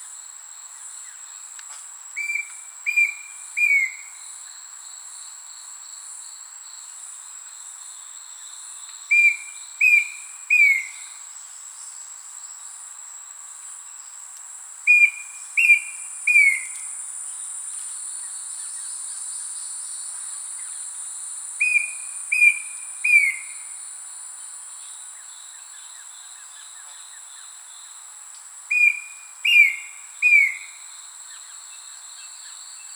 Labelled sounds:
Chestnut-backed Antbird (Poliocrania exsul)
- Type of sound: song
- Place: Tranquilo Bay, Bocas del Toro, Panama
- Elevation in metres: 10
- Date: 2022-11-26 16:30